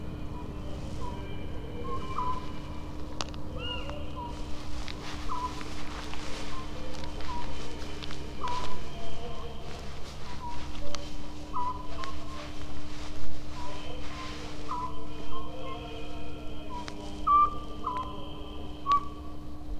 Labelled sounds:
Cyprus Scops Owl (Otus cyprius)
- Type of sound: song
- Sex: male
- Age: adult
- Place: Tala, Paphos, Cyprus
- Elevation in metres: 420
- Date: 2024-04-07 19:00